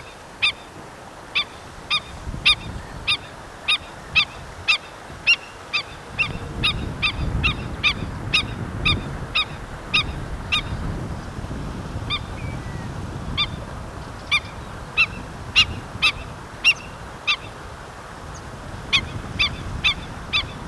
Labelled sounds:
Black-winged Stilt (Himantopus himantopus)
- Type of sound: call